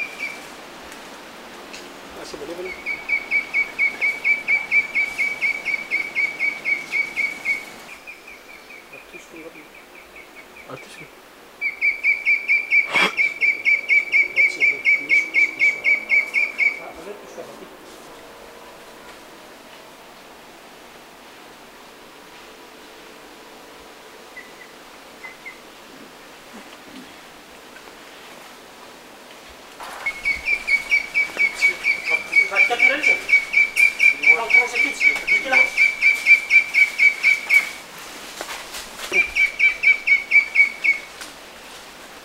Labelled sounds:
Madagascar Wood Rail (Mentocrex kioloides)